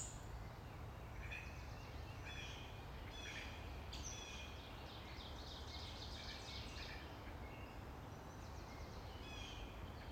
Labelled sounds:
Hooded Warbler (Setophaga citrina)
- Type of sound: song